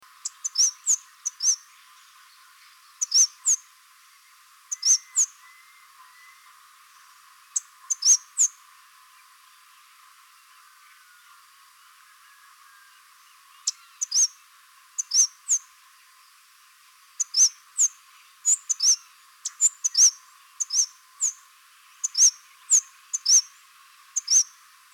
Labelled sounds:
Chestnut-vented Conebill (Conirostrum speciosum)
- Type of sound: song
- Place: União dos Palmares, Alagoas, Brazil
- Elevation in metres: 175
- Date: 2006-08-22 06:40